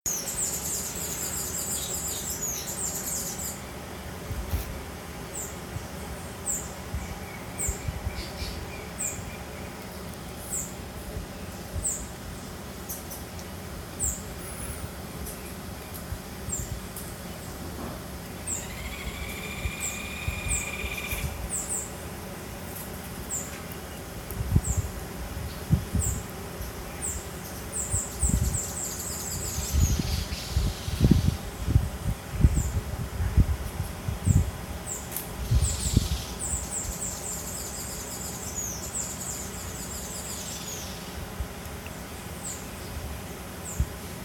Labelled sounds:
Burnished-buff Tanager (Stilpnia cayana)
- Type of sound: song
- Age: adult
- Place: Jaboticabal, Jaboticabal, São Paulo, Brazil
- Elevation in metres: 600
- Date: 2020-07-29 10:01